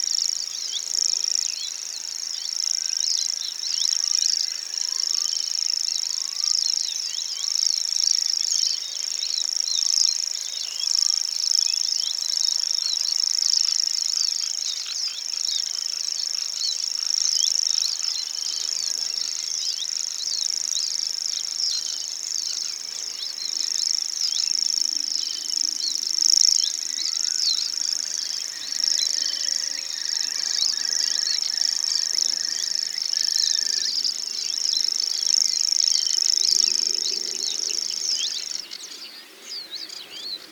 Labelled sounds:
Common Grasshopper Warbler (Locustella naevia)
- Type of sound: song